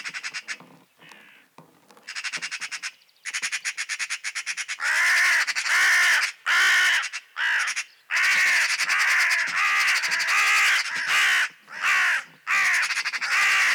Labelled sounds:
Carrion Crow (Corvus corone)
- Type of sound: call